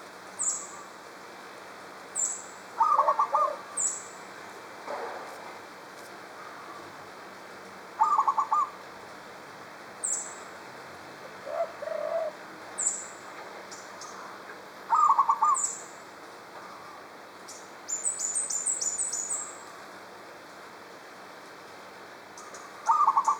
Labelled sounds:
Scarlet-backed Flowerpecker (Dicaeum cruentatum)
- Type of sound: call, song
- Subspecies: cruentatum
- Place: Bangkok, Krung Thep Maha Nakhon, Thailand
- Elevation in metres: 10
- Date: 2018-09-20 10:30